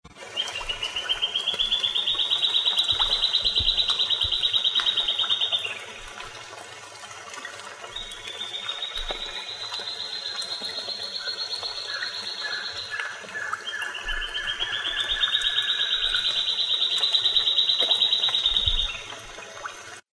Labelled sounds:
Silvered Antbird (Sclateria naevia)
- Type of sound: song
- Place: Mata Sapucaia, Wanderlândia, Tocantins, Brazil
- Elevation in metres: 260
- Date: 2012-11-11 15:30